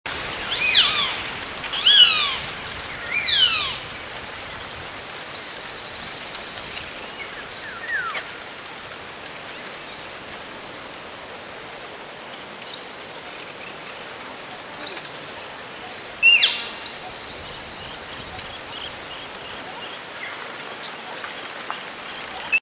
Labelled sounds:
Alexandrine Parakeet (Psittacula eupatria)
- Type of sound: call
- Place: Pakokku, Magway Region, Myanmar
- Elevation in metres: 440
- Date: 2018-04-01 09:00
- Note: ID only confirmed by comparison to other recordings on XC